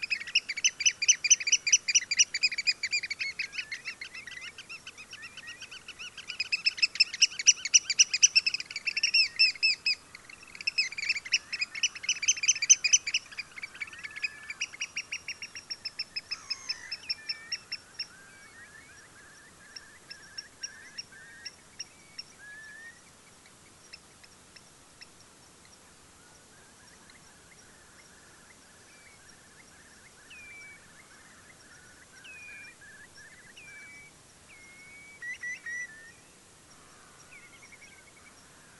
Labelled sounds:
Eurasian Oystercatcher (Haematopus ostralegus)
- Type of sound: flight call